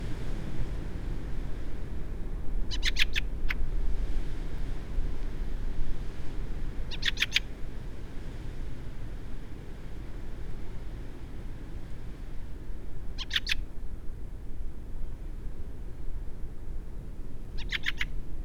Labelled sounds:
Fieldfare (Turdus pilaris)
- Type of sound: call
- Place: Ryedale District (near West Lutton), North Yorkshire, England, United Kingdom
- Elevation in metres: 100
- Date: 2014-02-16 07:48
- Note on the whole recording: Fieldfare calls ... not filtered ... parabolic ... windy background